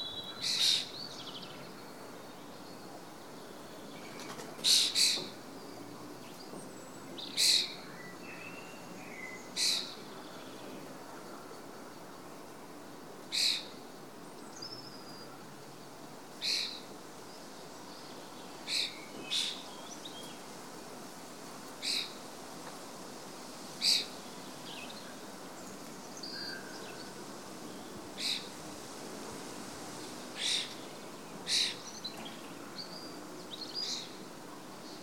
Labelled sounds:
Common Starling (Sturnus vulgaris)
- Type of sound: call